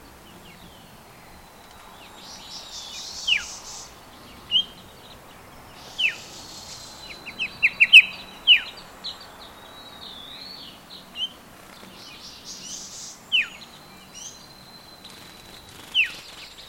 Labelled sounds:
Blyth's Shrike-babbler (Pteruthius aeralatus)
- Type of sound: song
- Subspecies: robinsoni
- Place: Gunung Alab Resort, Crocker Range NP, Sabah, Borneo, Malaysia
- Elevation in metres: 1600
- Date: 2013-08-15 07:30